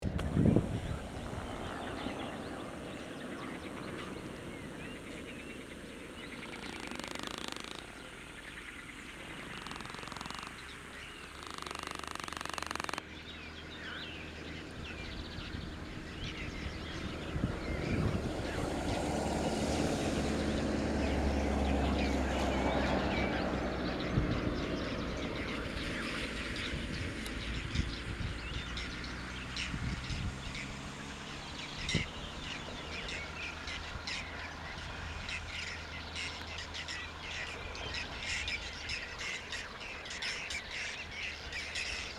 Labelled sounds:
Whiskered Tern (Chlidonias hybrida)
- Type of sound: flight call
- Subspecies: hybrida
- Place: Medyn, Pidvolochys'kyi district, Ternopil's'ka oblast, Ukraine
- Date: 2019-05-19 20:32